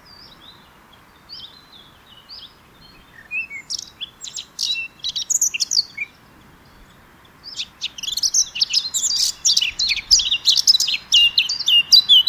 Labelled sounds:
Eurasian Blackcap (Sylvia atricapilla)
- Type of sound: song